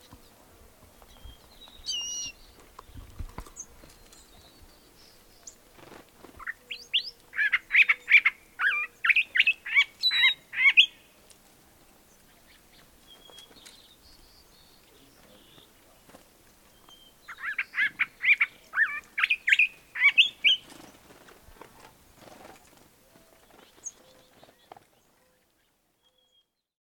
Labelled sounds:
Curve-billed Thrasher (Toxostoma curvirostre)
- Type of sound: song